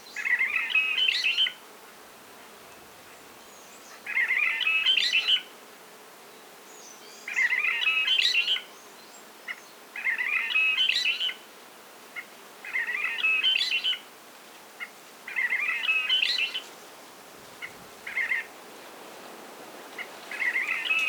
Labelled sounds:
Reunion Bulbul (Hypsipetes borbonicus)
- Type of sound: song